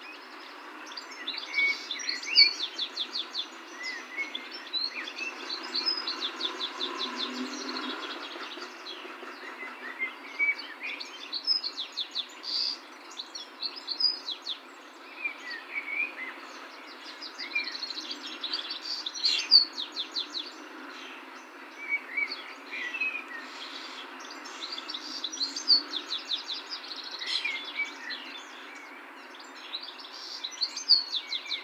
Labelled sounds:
European Goldfinch (Carduelis carduelis)